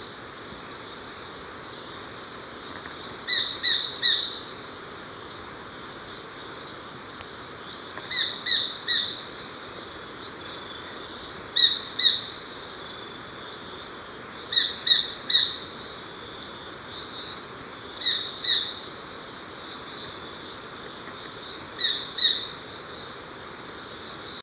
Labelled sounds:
Black-billed Treehunter (Thripadectes melanorhynchus)
- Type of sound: call